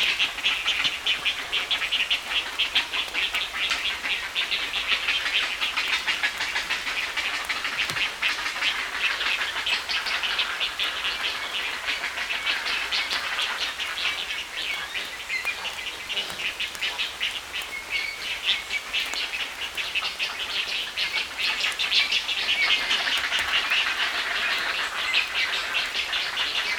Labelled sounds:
Grey Heron (Ardea cinerea)